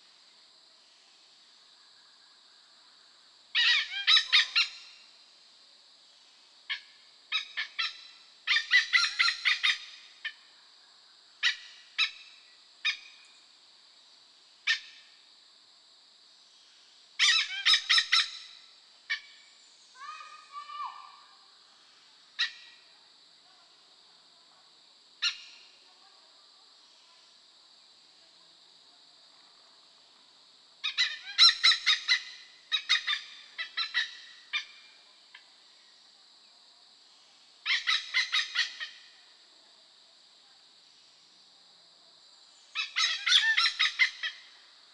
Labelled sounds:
Oriental Pied Hornbill (Anthracoceros albirostris)
- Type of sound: call